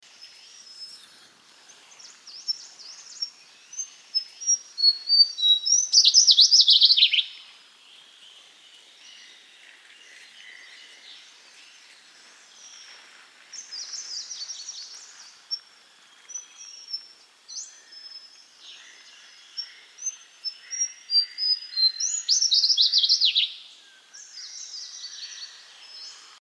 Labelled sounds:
Slaty-bellied Tesia (Tesia olivea)
- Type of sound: song
- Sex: male
- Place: Monka, Mongar, Bhutan
- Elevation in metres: 2000
- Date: 2023-04-28 07:30
- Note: Minor editing to reduce low frequency handling noise